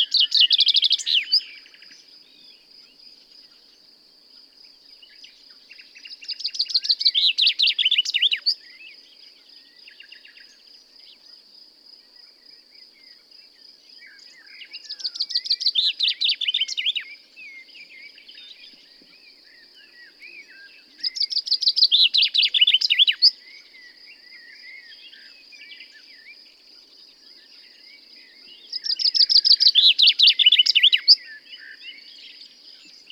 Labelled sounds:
Common Chaffinch (Fringilla coelebs)
- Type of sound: song